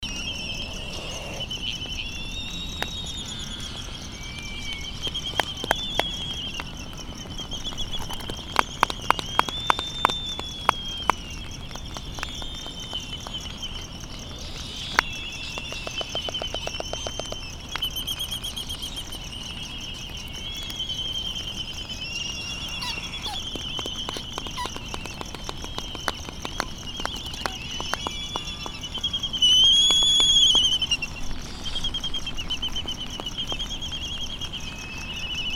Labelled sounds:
Laysan Albatross (Phoebastria immutabilis)
- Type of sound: begging call, call, song
- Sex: female, male
- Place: Sand Island Midway Atoll, United States
- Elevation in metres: 10
- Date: 2012-03-14 04:50
- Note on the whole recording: Laysan albatross group dance ... open mics